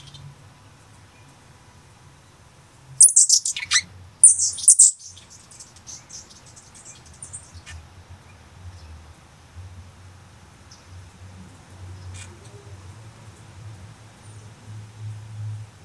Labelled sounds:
Sparkling Violetear (Colibri coruscans)
- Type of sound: song